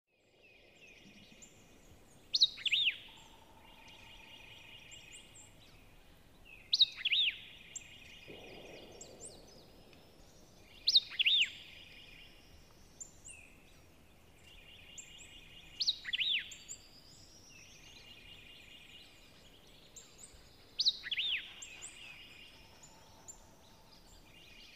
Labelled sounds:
White-eyed Vireo (Vireo griseus)
- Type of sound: song
- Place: Bankhead National Forest, FS 258, Winston County, Alabama, United States
- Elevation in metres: 240
- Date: 2017-04-09 08:30
- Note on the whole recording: No modification. Bird singing from shrubs in open pine woodland. Bird about 4 feet from ground and about 30 feet from recordist